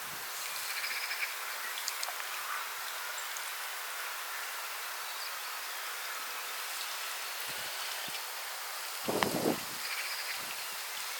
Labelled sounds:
Eurasian Magpie (Pica pica)
- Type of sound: call
- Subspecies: pica
- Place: Puilboreau, La Rochelle, Charente-Maritime, Nouvelle-Aquitaine, France
- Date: 2016-03-28 07:05
- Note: Interval slightly shortened due to wind